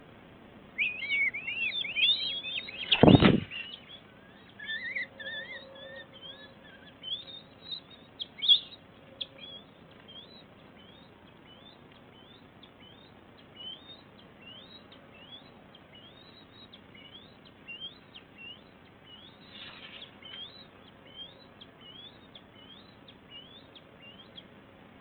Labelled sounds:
Crested Honey Buzzard (Pernis ptilorhynchus)
- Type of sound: begging call
- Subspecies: orientalis
- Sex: male
- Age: nestling
- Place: Northern Taiwan, Taiwan
- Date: 2021-07-08 12:32